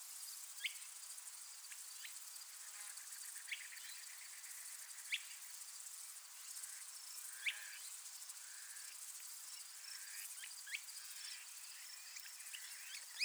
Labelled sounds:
Brown-crested Flycatcher (Myiarchus tyrannulus)
- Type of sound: call